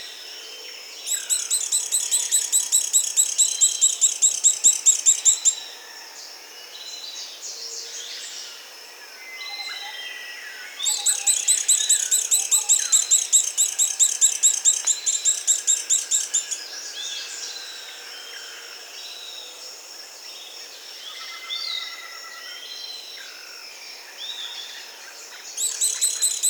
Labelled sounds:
Shining-green Hummingbird (Chrysuronia goudoti)
- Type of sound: song
- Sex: male
- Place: Mana Dulce, Cundinamarca, Colombia
- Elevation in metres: 380
- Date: 2020-06-23 06:30